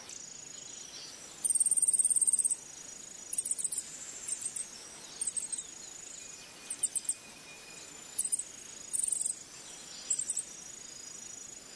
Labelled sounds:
Yellow-faced Grassquit (Tiaris olivaceus)
- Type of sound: song